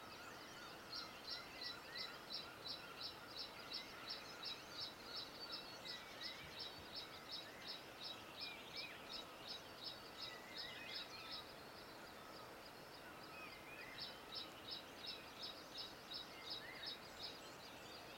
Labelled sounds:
Ashy Prinia (Prinia socialis)
- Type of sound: call
- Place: Fakim village, Kiphire, Nagaland, India
- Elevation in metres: 1800
- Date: 2014-04-10 07:20